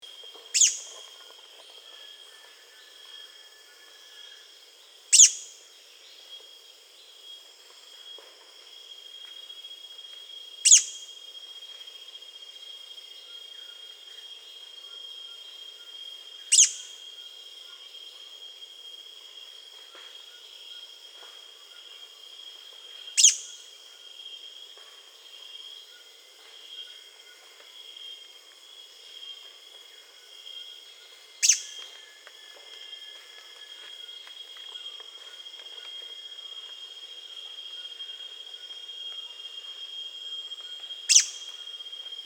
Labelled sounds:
Rufous-rumped Foliage-gleaner (Philydor erythrocercum)
- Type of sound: call
- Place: Cristalino Jungle Lodge, MT, Brazil
- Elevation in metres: 250
- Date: 2009-09-09 08:30